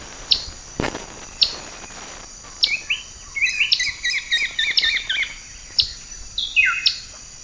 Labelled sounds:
Ladder-tailed Nightjar (Hydropsalis climacocerca)
- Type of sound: flight call
- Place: Anavilhanas Archipelago, Amazonas, Brazil
- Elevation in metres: 10
- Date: 2016-05-14 06:00